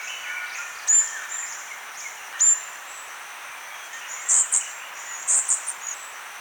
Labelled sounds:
Palawan Flowerpecker (Prionochilus plateni)
- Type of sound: call
- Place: Palawan; Iwahig, Philippines
- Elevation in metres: 80
- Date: 1985-03-31 07:40